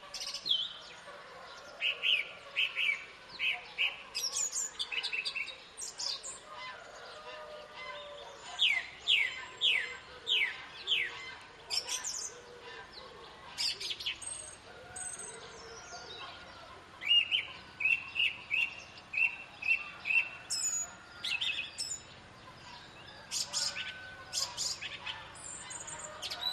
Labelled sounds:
Song Thrush (Turdus philomelos)
- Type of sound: song